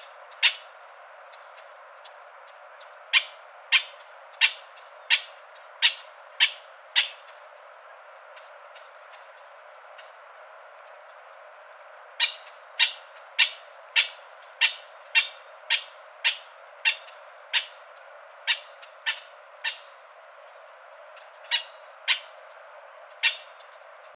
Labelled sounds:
Ridgway's Rail (Rallus obsoletus)
- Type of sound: call